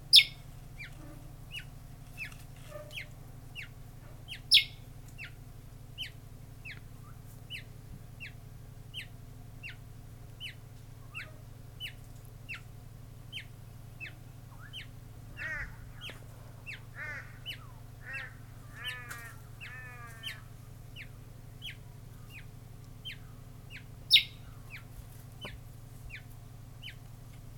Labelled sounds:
White-gaped Honeyeater (Stomiopera unicolor)